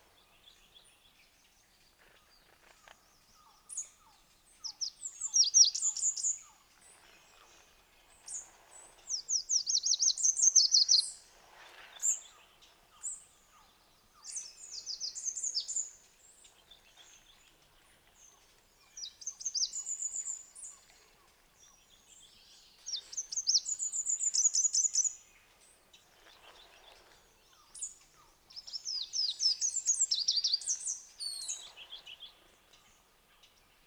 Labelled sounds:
Red Warbler (Cardellina rubra)
- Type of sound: song